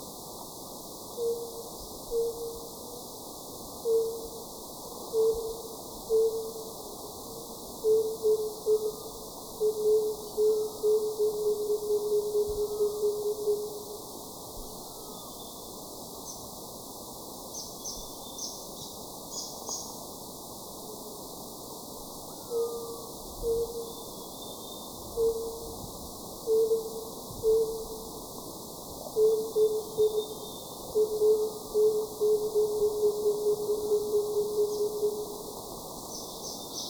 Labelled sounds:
Tambourine Dove (Turtur tympanistria)
- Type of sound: call